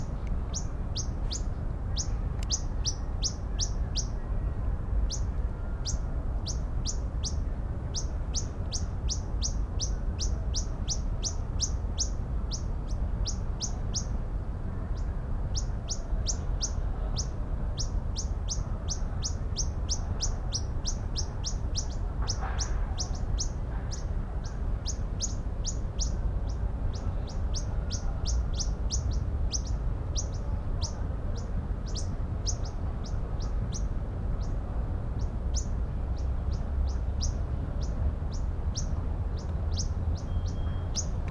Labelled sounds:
Chinese Leaf Warbler (Phylloscopus yunnanensis)
- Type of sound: call
- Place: Beijing, Beijing Shi, China
- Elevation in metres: 50
- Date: 2015-10-12 13:30
- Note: There are two birds calling to each other on this recording, on in the foreground and one in the background. I cut the beginning and end of the recording to remove sounds of me handling the recording device but otherwise this recording is not edited